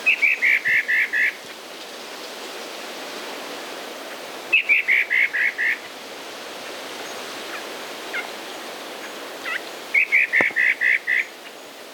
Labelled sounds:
Spot-breasted Parrotbill (Paradoxornis guttaticollis)
- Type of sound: call
- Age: adult
- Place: Matupi, Mindat, Chin State, Myanmar
- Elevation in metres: 750
- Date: 2017-03-25 08:00